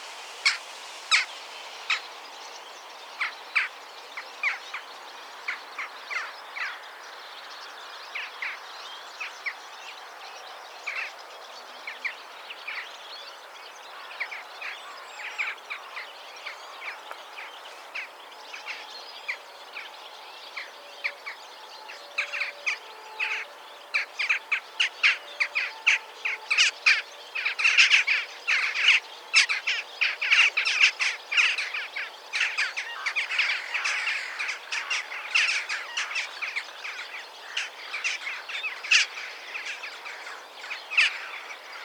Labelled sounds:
Western Jackdaw (Coloeus monedula)
- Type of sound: call
- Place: Kreisfreie Stadt Frankfurt am Main (near Frankfurt), Darmstadt, Hessen, Germany
- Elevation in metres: 190
- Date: 2021-10-31 08:30
- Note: Flock of approx. 75 Ind. circling overhead. Background: mixed-species flock of some Fringillidae